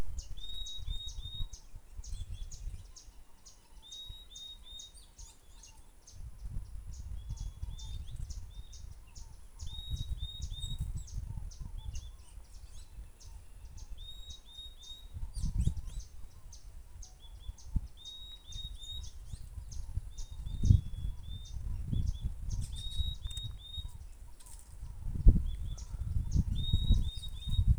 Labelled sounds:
Purple-throated Euphonia (Euphonia chlorotica)
- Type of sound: call, song
- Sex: male
- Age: adult
- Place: Calabozo (near El Jobito), Francisco de Miranda, Guárico, Venezuela
- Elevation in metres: 70
- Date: 2023-12-18 10:30